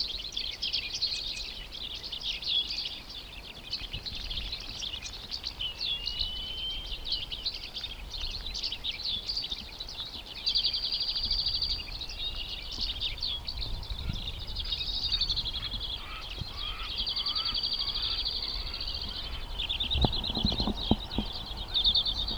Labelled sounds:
Melodious Lark (Mirafra cheniana)